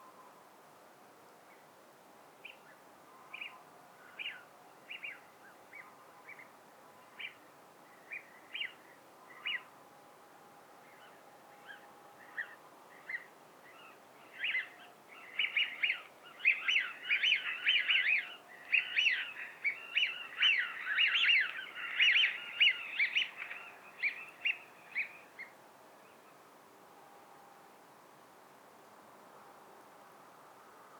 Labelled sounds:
Eurasian Wigeon (Mareca penelope)
- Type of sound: call, flight call, nocturnal flight call
- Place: Ida Gerhard, Netherlands
- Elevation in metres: 10
- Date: 2021-03-23 01:28